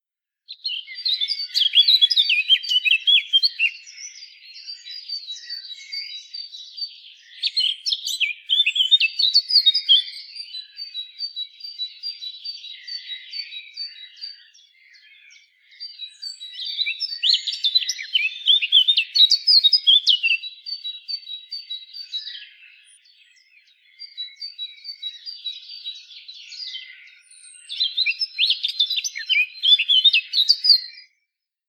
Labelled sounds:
Eurasian Blackcap (Sylvia atricapilla)
- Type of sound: song
- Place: Essen-Werden, Ruhrgebiet, Nordrhein-Westfalen, Germany
- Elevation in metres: 100
- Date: 2015-06-07 05:05